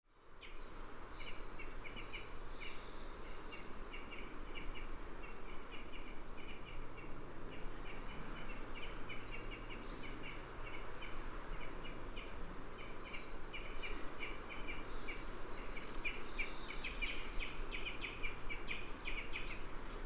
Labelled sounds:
Red Crossbill (Loxia curvirostra)
- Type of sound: flight call
- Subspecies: balearica
- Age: adult
- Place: Majorca (near Alcúdia), Illes Balears, Illes Balears, Spain
- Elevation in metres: 80
- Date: 2001-11-27 09:00